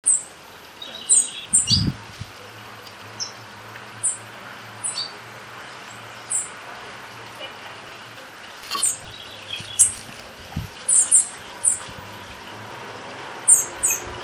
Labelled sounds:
Blue Dacnis (Dacnis cayana)
- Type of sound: song
- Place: Santa Rita do Novo Destino, Goiás, Chácara Jayrson, Brazil
- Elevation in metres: 500
- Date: 2018-11-17 7:34